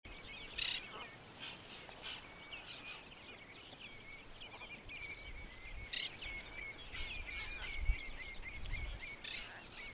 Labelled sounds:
Paddyfield Warbler (Acrocephalus agricola)
- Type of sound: call
- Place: Lake Bilikol, Kazakhstan
- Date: 2009-05-04 10:00